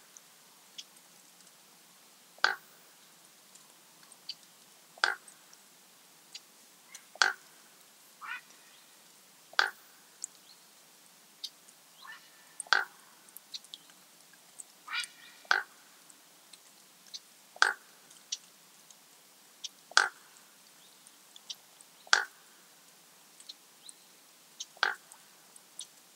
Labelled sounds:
Northern Raven (Corvus corax)
- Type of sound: call